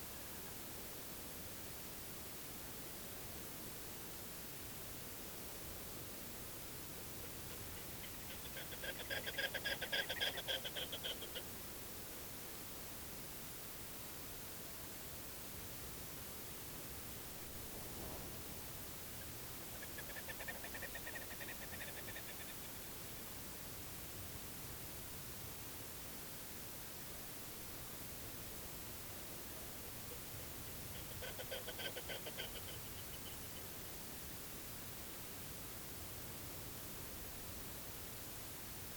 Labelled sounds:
Magellanic Snipe (Gallinago magellanica)